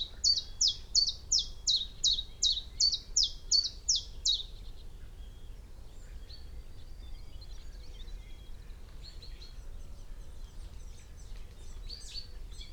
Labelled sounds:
Common Chiffchaff (Phylloscopus collybita)
- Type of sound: song